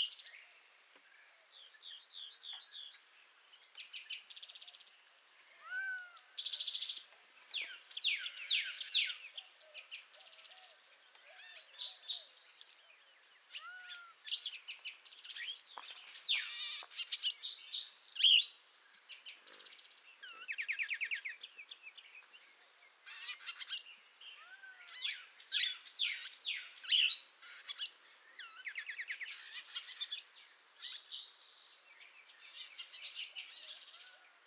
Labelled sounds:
Cassin's Vireo (Vireo cassinii)
- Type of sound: song